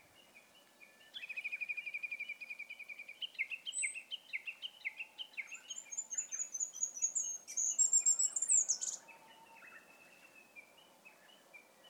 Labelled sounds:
Goldcrest (Regulus regulus)
- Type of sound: song